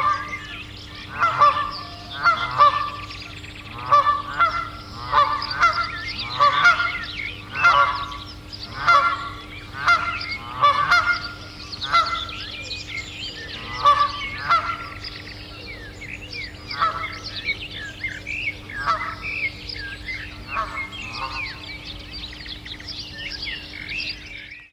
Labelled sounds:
Canada Goose (Branta canadensis)
- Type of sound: song